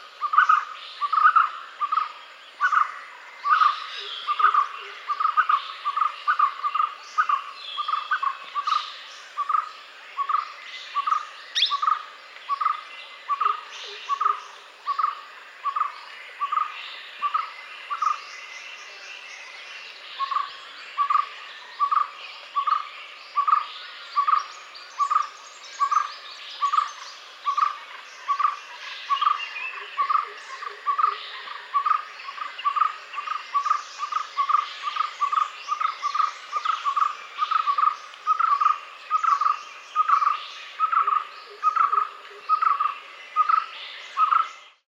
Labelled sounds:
White-cheeked Barbet (Psilopogon viridis)